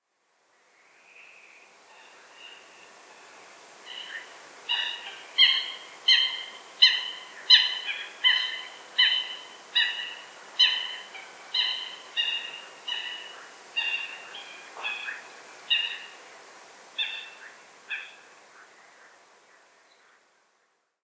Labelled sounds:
Eurasian Coot (Fulica atra)
- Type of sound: call
- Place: Arnhem, Arnhem, Gelderland, Netherlands
- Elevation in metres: 10
- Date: 2019-06-24 03:39
- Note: stationary bird